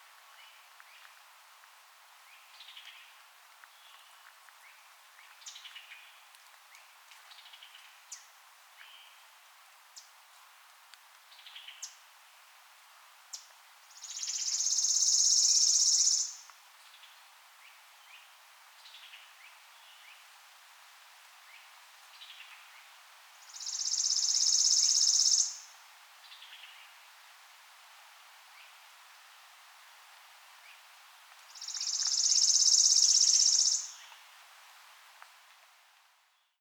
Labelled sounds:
Worm-eating Warbler (Helmitheros vermivorum)